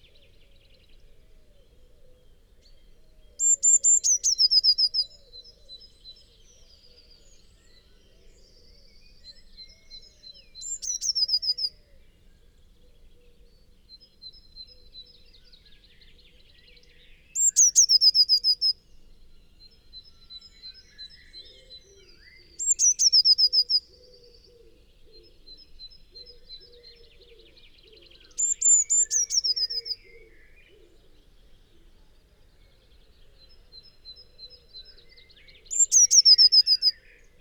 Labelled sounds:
Eurasian Blue Tit (Cyanistes caeruleus)
- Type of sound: song